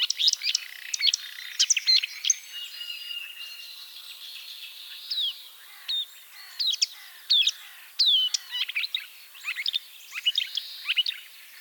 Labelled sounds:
Marsh Warbler (Acrocephalus palustris)
- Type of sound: song